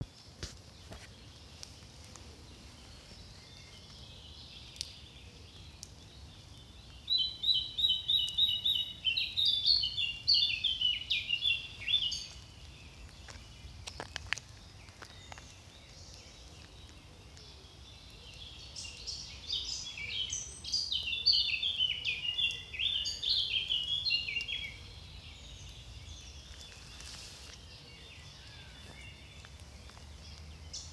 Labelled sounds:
Eurasian Blackcap (Sylvia atricapilla)
- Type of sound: call, song
- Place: Baden-Württemberg (near Freiburg im Breisgau), Freiburg, Baden-Württemberg, Germany
- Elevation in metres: 240
- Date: 2017-06-04
- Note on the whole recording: Opening in the forest trail. Birds commonly found here. Not seen; Calling from the canopy